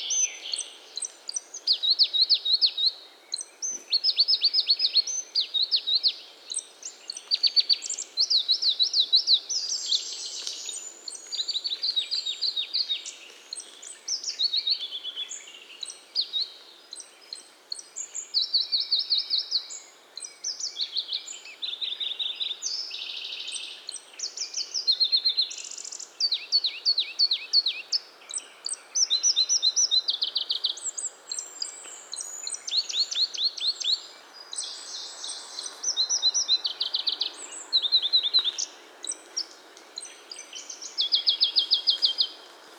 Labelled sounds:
Pallas's Leaf Warbler (Phylloscopus proregulus)
- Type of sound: song